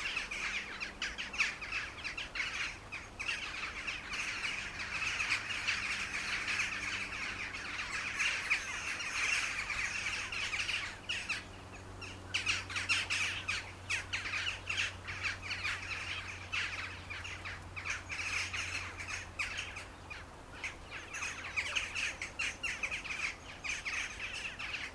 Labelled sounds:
Western Jackdaw (Coloeus monedula)
- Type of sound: call